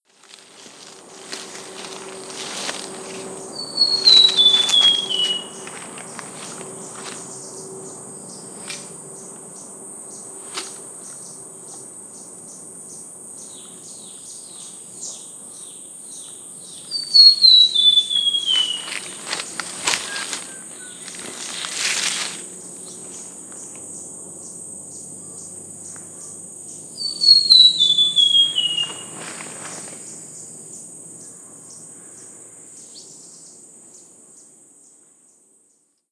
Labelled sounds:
Brown Fulvetta (Alcippe brunneicauda)
- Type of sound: song
- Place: Gunung Arong Forest Reserve, Mersing (near Endau), Johor, Malaysia
- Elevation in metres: 10
- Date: 2015-05-30 11:00